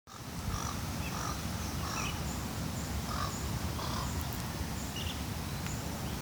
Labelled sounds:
Chinese Pond Heron (Ardeola bacchus)
- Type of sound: flight call
- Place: Tambon Sai Ma, Amphoe Mueang Nonthaburi, Chang Wat Nonthaburi, Thailand
- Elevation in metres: 10
- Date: 2017-12-28 14:00